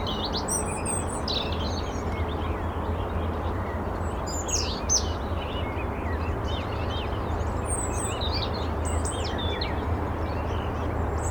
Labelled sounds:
European Robin (Erithacus rubecula)
- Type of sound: song